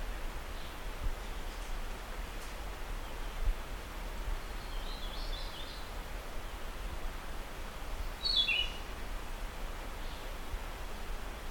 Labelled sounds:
Pale-eyed Thrush (Turdus leucops)